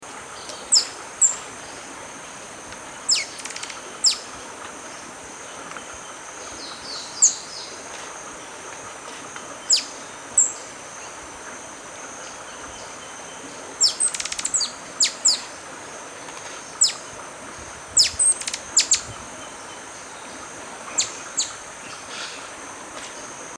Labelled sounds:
Fiery Topaz (Topaza pyra)
- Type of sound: call
- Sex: male
- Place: Manacapuru, Amazonas, Brazil
- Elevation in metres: 30
- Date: 2019-08-13 06:00